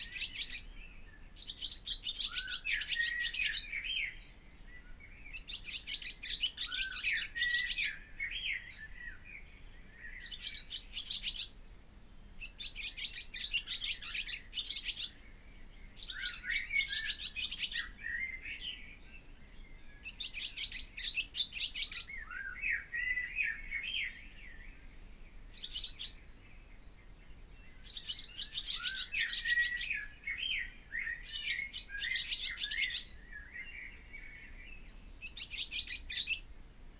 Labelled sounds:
Barn Swallow (Hirundo rustica)
- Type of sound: song